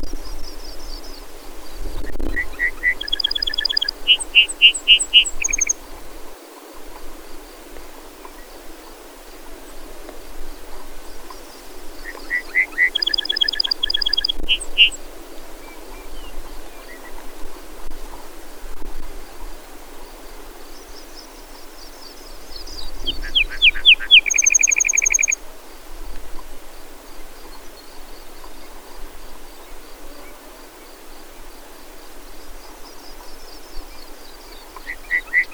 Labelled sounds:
Lark Bunting (Calamospiza melanocorys)
- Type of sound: song